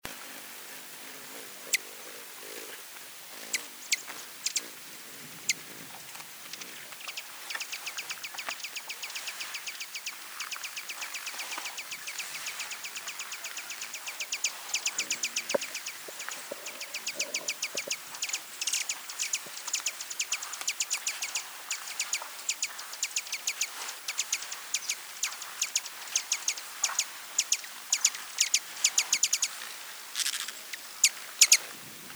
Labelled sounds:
Purple-collared Woodstar (Myrtis fanny)
- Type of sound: call
- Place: Lomas de Lachay, Lima, Peru
- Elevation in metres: 150
- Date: 2013-12-12 08:30
- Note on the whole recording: Foraging calls initially from an adult male bird, then rapid chatters from what appeared to be a female-plumaged bird in a blooming mass of Nicotinia near the entrance hut. Hundreds of hummingbirds of three species present here